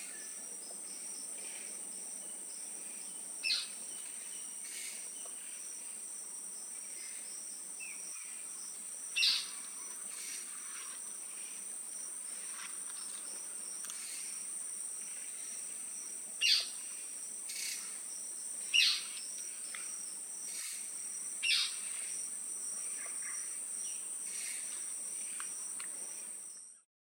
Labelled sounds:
White-browed Antbird (Myrmoborus leucophrys)
- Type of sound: call